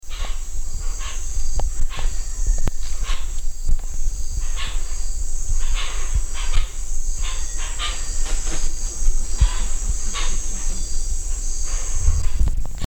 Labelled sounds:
Hoatzin (Opisthocomus hoazin)
- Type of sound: call
- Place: Amazonia Lodge, Alto Madre de Dios, Peru
- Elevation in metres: 500
- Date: 2003-09-02 16:00